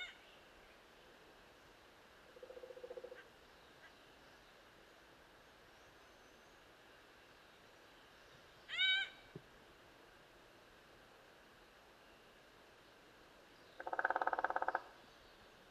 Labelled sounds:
Acorn Woodpecker (Melanerpes formicivorus)